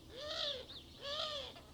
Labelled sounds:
Eurasian Collared Dove (Streptopelia decaocto)
- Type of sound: call
- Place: Province de Boulemane, Fès-Meknès, Morocco
- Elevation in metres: 950
- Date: 2018-11-13 07:50